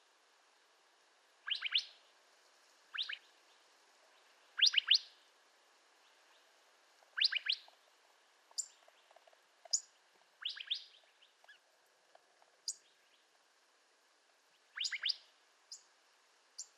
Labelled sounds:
Curve-billed Thrasher (Toxostoma curvirostre)
- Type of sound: dawn calling